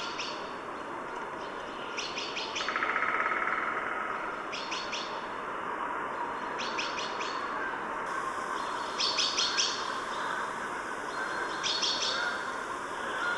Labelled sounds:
White-backed Woodpecker (Dendrocopos leucotos)
- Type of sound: drumming